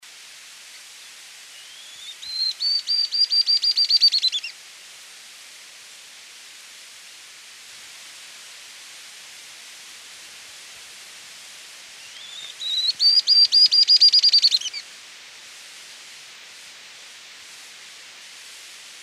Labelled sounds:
Itatiaia Spinetail (Asthenes moreirae)
- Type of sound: song
- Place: Parque Nacional de Itatiaia, Itatiaia, Rio de Janeiro, Brazil
- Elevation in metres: 2450
- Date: 1999-11-26 6:00
- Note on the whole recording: DCB 290-13